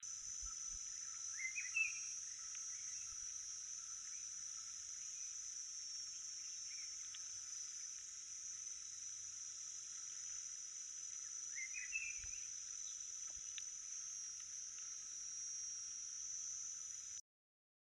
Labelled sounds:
Black-crested Bulbul (Rubigula flaviventris)
- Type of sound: call, song
- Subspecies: johnsoni
- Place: Khao Yai National Park, Nakhon Ratchasima, Thailand
- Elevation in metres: 750
- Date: 2017-07-22 09:31